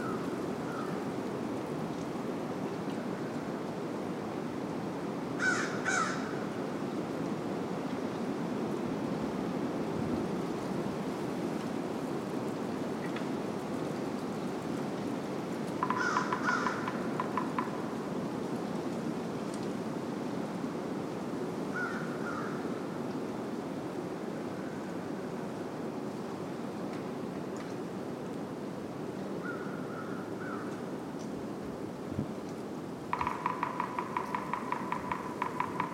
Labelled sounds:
Yellow-bellied Sapsucker (Sphyrapicus varius)
- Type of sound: drumming